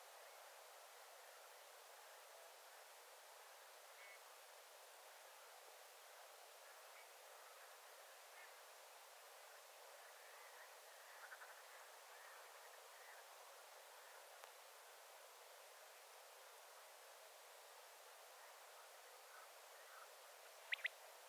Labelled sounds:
Common Quail (Coturnix coturnix)
- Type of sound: song